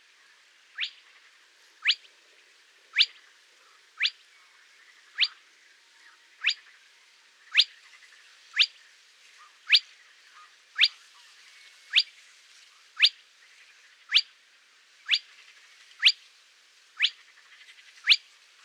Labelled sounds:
Spotted Crake (Porzana porzana)
- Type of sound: song